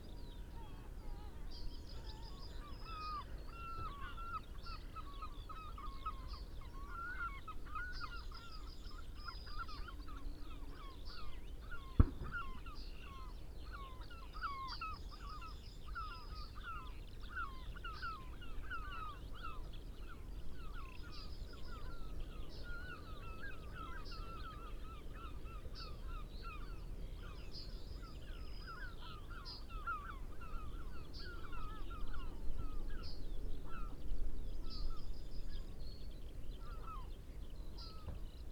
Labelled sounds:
European Herring Gull (Larus argentatus)